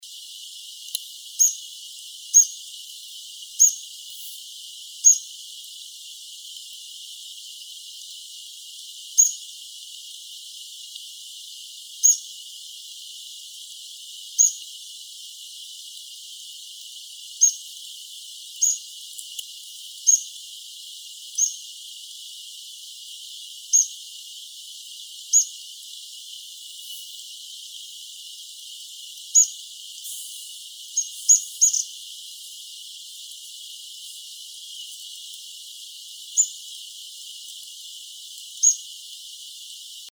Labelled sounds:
Torrent Tyrannulet (Serpophaga cinerea)
- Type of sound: song
- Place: Vereda Alto Vergel, Colombia
- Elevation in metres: 1900
- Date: 2020-09-14 07:30